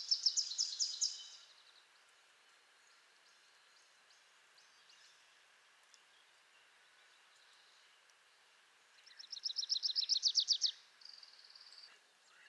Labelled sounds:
Rufous-capped Warbler (Basileuterus rufifrons)